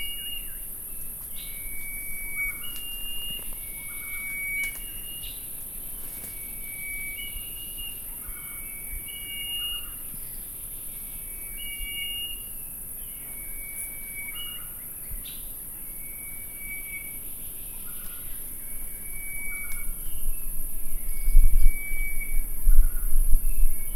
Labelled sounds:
Rubeho Warbler (Scepomycter rubehoensis)
- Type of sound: song
- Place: Ukaguru Mts., Tanzania
- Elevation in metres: 950
- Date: 2015-11-19 07:00